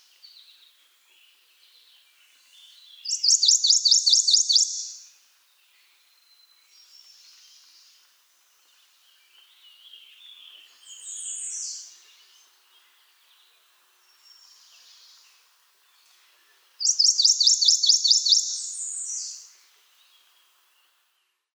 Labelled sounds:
Prothonotary Warbler (Protonotaria citrea)
- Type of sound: song